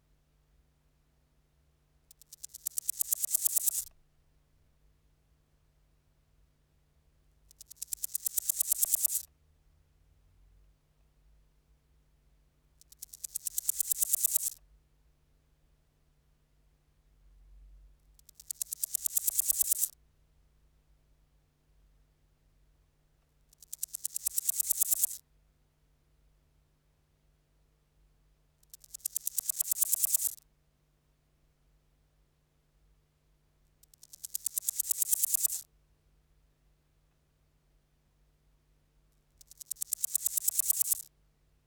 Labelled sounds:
Calabrian Gold Grasshopper (Chrysochraon bey-bienkoi)
- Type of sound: calling song